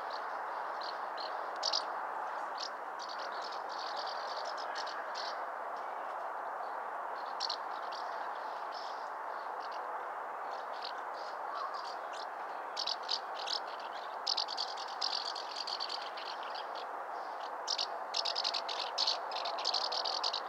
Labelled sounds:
Common House Martin (Delichon urbicum)
- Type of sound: flight call